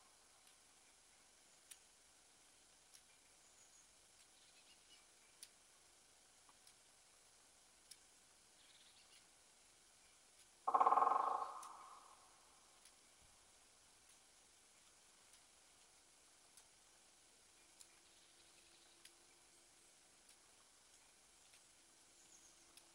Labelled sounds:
Great Spotted Woodpecker (Dendrocopos major)